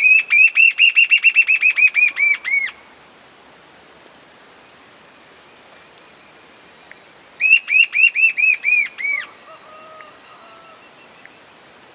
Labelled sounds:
Narrow-billed Woodcreeper (Lepidocolaptes angustirostris)
- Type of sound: song